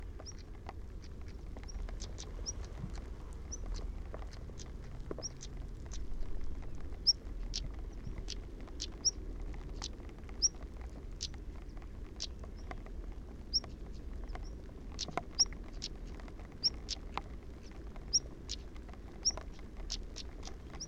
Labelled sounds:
European Stonechat (Saxicola rubicola)
- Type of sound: call, imitation, mimicry/imitation
- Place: Cahore Marsh, Ireland
- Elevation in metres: 0
- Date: 2022-04-30 19:30